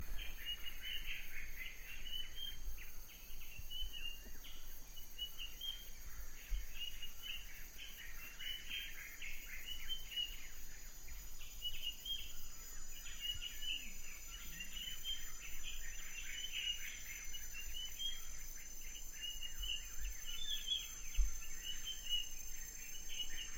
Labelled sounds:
White-starred Robin (Pogonocichla stellata)
- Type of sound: song
- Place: Kahuzi-Biega National Park, Mount Bugulumiza, Congo (Democratic Republic)
- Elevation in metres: 2300
- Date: 2012-04-19
- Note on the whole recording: Natural vocalization. Birds seen